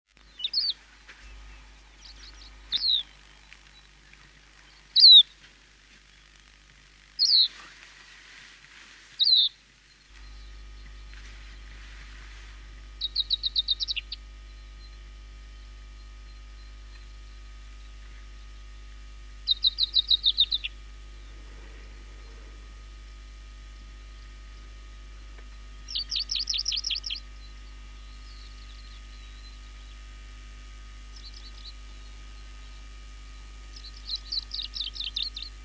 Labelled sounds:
Red-capped Lark (Calandrella cinerea)
- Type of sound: call, song
- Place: Memel area, Free State, South Africa
- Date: 2014-10-25 08:00